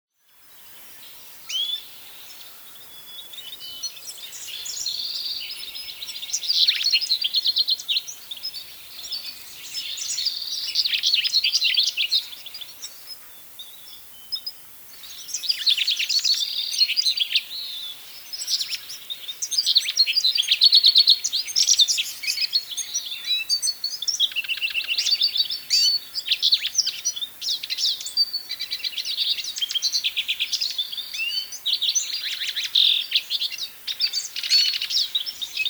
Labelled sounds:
Lawrence's Goldfinch (Spinus lawrencei)
- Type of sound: call, song
- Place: Mount Laguna, Desert View Rd, San Diego County, California, United States
- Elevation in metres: 1800
- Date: 2021-05-10 10:56